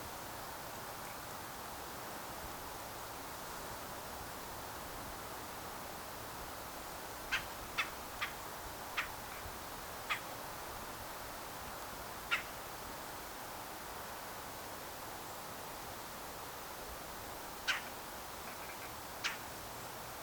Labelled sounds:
Red-bellied Woodpecker (Melanerpes carolinus)
- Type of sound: call
- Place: Valley Forge National Historical Park, Montgomery County, Pennsylvania, United States
- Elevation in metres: 60
- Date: 2017-01-15 13:42
- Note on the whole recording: Recording amplified. High pass filter 6db. Tapping on a black walnut while feeding on it